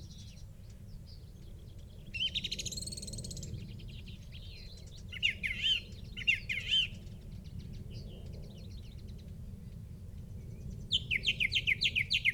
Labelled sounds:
Song Thrush (Turdus philomelos)
- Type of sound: song